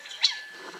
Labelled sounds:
California Quail (Callipepla californica)
- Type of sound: alarm call, call
- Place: Aghione, Haute-Corse, Corse, France
- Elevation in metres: 70
- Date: 2019-04-07 06:30